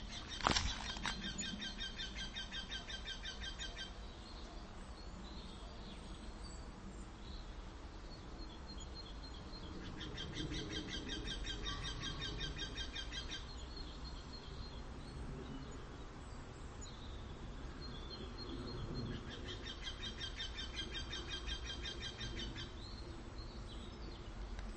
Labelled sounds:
Eurasian Wryneck (Jynx torquilla)
- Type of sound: song
- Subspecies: torquilla
- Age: adult
- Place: Gmina Kęty (near Kęty), Powiat oświęcimski, Małopolskie, Poland
- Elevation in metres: 280
- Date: 2019-04-25 19:00